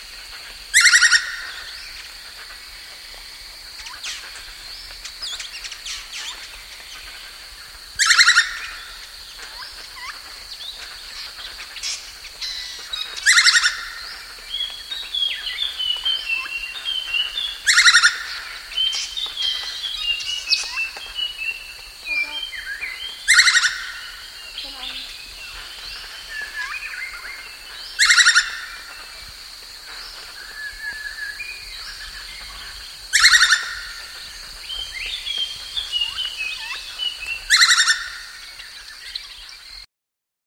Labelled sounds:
Great Slaty Woodpecker (Mulleripicus pulverulentus)
- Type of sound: song